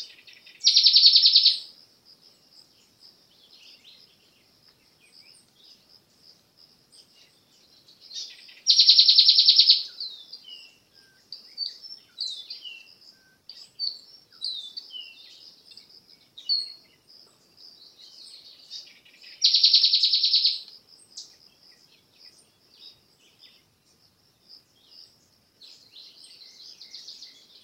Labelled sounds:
House Wren (Troglodytes aedon)
- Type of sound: song